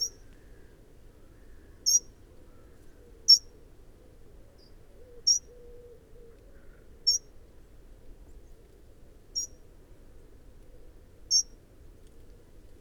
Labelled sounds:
Dunnock (Prunella modularis)
- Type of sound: call
- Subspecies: modularis
- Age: adult
- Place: Ryedale District, (near Helperthorpe), North Yorkshire, England, United Kingdom
- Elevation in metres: 80
- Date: 2020-09-05 07:10